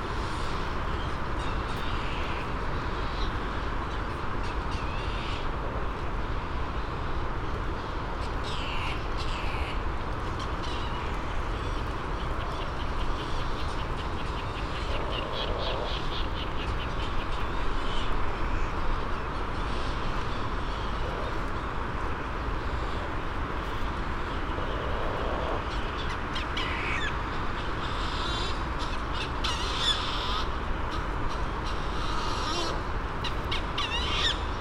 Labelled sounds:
Bonin Petrel (Pterodroma hypoleuca)